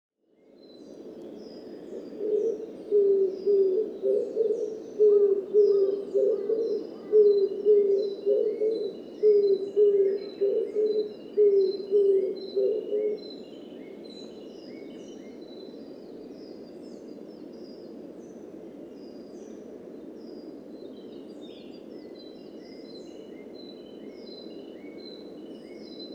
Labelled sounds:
Oriental Turtle Dove (Streptopelia orientalis)
- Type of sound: song
- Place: Karuizawa forest, Nagano Prefecture, Japan
- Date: 2015-05-19 6:00